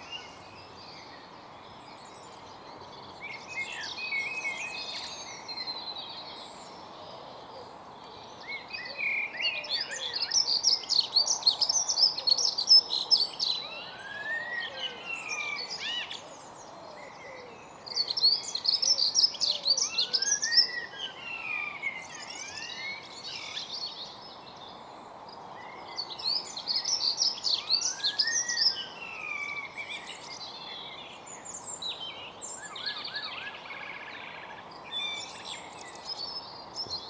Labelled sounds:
Common Blackbird (Turdus merula)